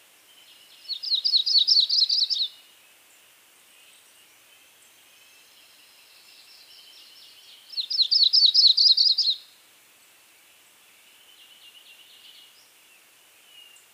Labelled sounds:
Audubon's Warbler (Setophaga auduboni)
- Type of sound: song